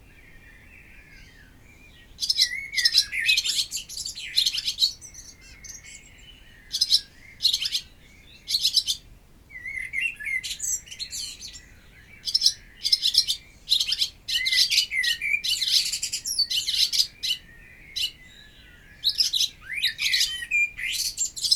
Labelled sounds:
Barn Swallow (Hirundo rustica)
- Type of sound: song
- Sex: male
- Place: Ryedale District (near Helperthorpe), North Yorkshire, England, United Kingdom
- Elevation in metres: 80
- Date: 2014-06-09 03:50
- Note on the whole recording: Swallow song ... not filtered ... Olympus LS11 integral mics ... bird some 10m from nest